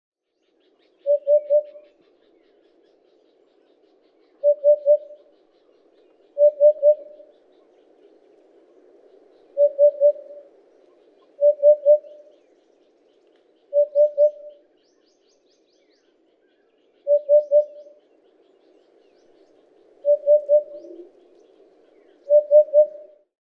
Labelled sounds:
Eurasian Hoopoe (Upupa epops)
- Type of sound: song
- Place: Yala National Park, Sri Lanka
- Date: 2016-03-26 8:00